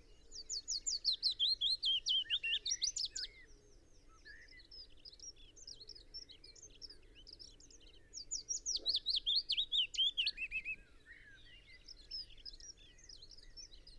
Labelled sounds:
Willow Warbler (Phylloscopus trochilus)
- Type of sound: song